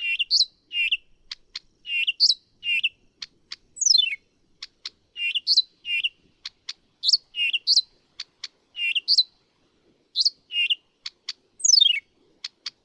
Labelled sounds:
Blyth's Reed Warbler (Acrocephalus dumetorum)
- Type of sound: song